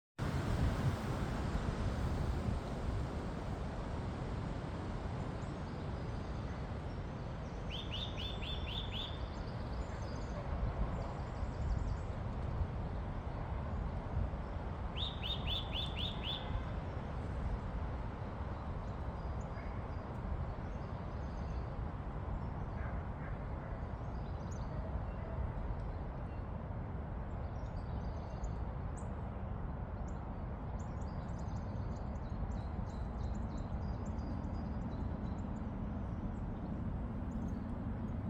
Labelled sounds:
Eurasian Nuthatch (Sitta europaea)
- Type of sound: call
- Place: Rosshall Park (near Glasgow), Glasgow City, Scotland, United Kingdom
- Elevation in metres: 10
- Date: 2024-04-09 15:00